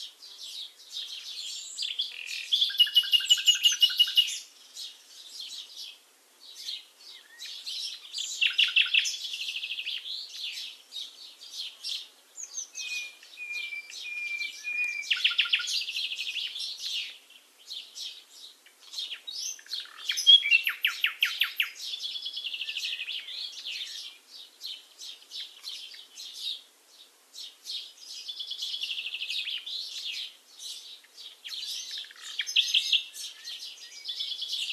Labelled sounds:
House Sparrow (Passer domesticus)